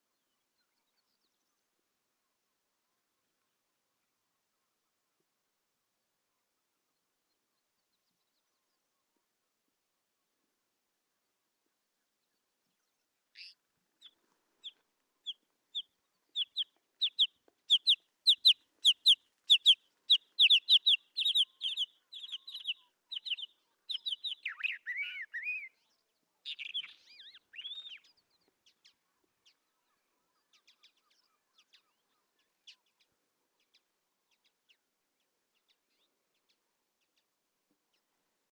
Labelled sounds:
Isabelline Wheatear (Oenanthe isabellina)